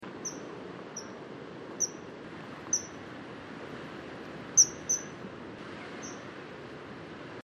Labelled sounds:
Cerulean Kingfisher (Alcedo coerulescens)
- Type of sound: alarm call
- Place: Gerokgak, Buleleng, Bali, Indonesia
- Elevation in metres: 0
- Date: 2009-07-25 14:30